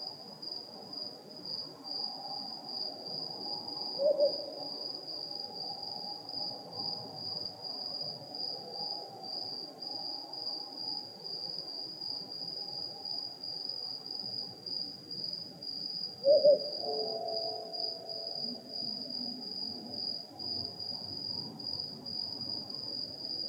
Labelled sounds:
Himalayan Owl (Strix nivicolum)